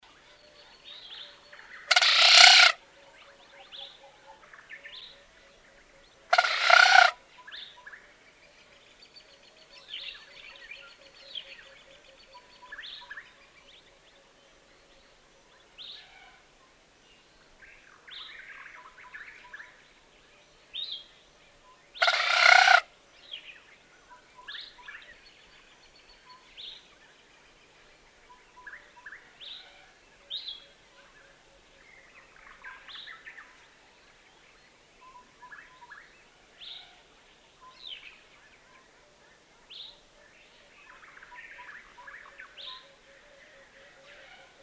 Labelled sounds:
African Broadbill (Smithornis capensis)
- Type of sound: song
- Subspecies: cryptoleucus
- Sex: male
- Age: adult
- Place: Jozini Local Municipality (near Phosheni), North Uthungulu, KwaZulu-Natal, South Africa
- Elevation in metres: 40
- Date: 1963-09-16 06:30